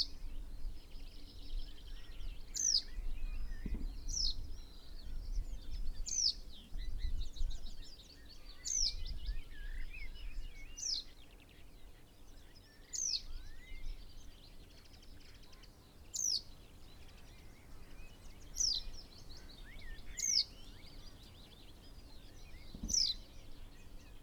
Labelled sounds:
Western Yellow Wagtail (Motacilla flava)